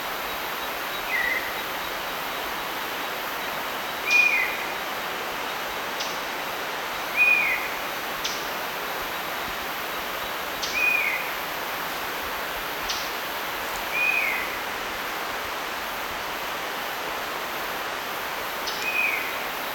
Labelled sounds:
White-chested Alethe (Chamaetylas fuelleborni)
- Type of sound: call
- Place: Vikongwa camp and general area, Ndundulu, Udzungwa Mts, Tanzania
- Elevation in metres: 1385
- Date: 2018-11-03 12:37